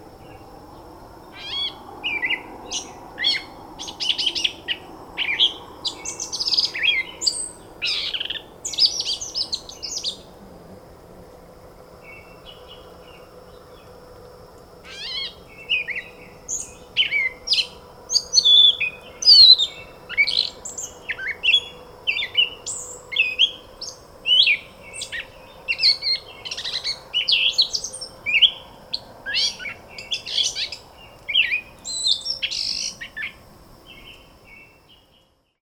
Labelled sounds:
Grey Catbird (Dumetella carolinensis)
- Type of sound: song